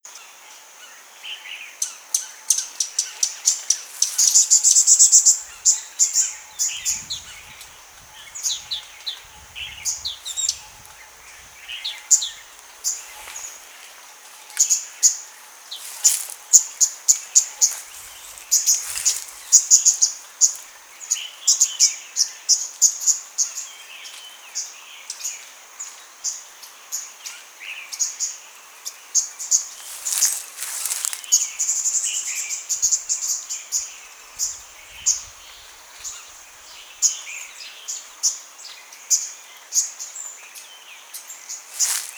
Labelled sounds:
Yellow-vented Flowerpecker (Dicaeum chrysorrheum)
- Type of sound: call
- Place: River side, Nameri National Park, Assam, India
- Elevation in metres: 100
- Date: 2017-02-25 09:00
- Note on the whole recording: In small trees along Bhoreli River trail, two birds together with Dicaeum minullum